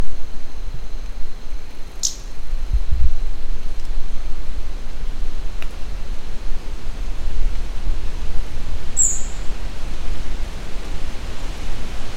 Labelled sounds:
Louisiade Flowerpecker (Dicaeum nitidum)
- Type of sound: call
- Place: Base of Mt Rui, Sudest/Tagula, Milne Bay Province, Papua New Guinea
- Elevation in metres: 110
- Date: 2012-11-21 10:30